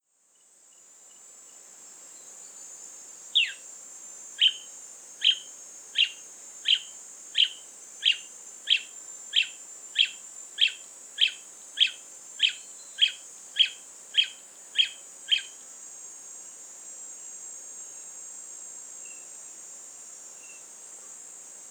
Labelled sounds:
Lesser Honeyguide (Indicator minor)
- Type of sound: call
- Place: Karee Kloof Private Nature Reserve, Free State, South Africa
- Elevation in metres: 1400
- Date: 2019-01-08 12:31
- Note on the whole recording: Bird Calling while foraging for insects in Sweet Thorn Acacia. 1min+ gaps between calls. Amplification Peak -3.0dB, Noise Reduction 12dB, High Pass Filter 300hz 12dB